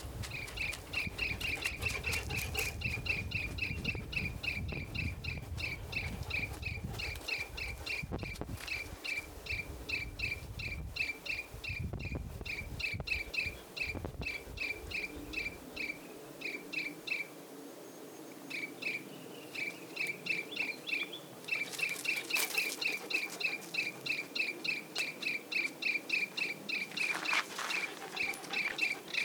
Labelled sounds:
Ruby-crowned Kinglet (Corthylio calendula)
- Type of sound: call, song
- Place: Hermit Park, Larimer Cty, Colorado, United States
- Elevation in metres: 2500
- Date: 2018-06-27 10:10
- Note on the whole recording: Same bird as XC494390